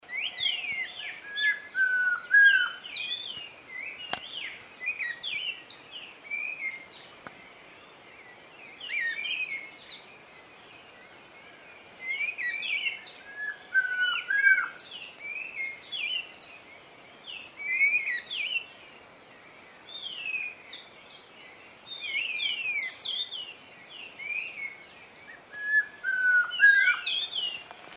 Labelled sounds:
Chestnut-crowned Antpitta (Grallaria ruficapilla)
- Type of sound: song
- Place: Azuay, Ecuador
- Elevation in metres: 3200
- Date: 2014-11-05 08:00